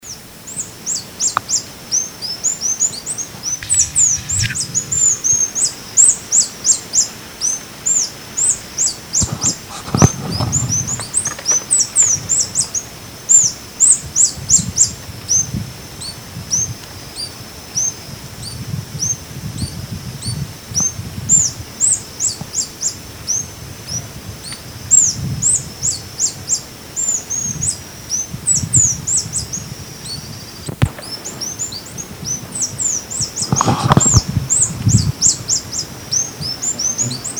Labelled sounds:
Reddish Hermit (Phaethornis ruber)
- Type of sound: song
- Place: Fazenda Família Pinto, Praia de Boracéia, Bertioga, São Paulo, Brazil
- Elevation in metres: 8